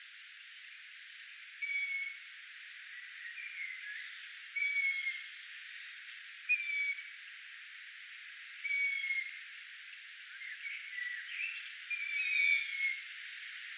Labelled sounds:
Long-eared Owl (Asio otus)
- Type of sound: begging call